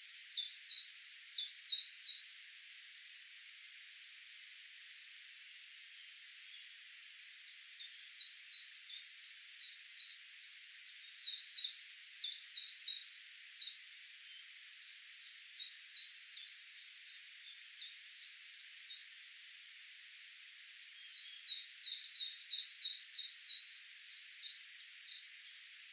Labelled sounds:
Common Chiffchaff (Phylloscopus collybita)